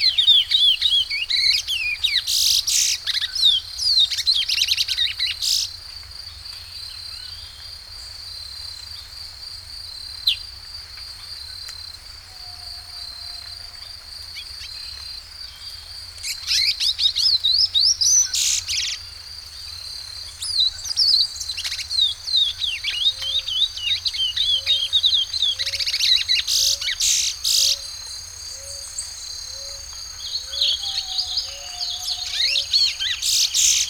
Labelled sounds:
Chestnut-bellied Seed Finch (Sporophila angolensis)